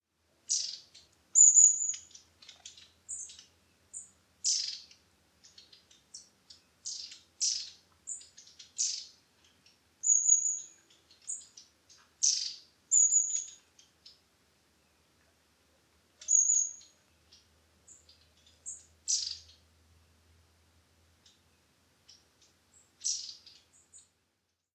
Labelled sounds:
Long-tailed Tit (Aegithalos caudatus)
- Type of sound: call
- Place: Bullmark, Umeå Municipality, Västerbotten County, Sweden
- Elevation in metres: 70
- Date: 2022-10-20 08:00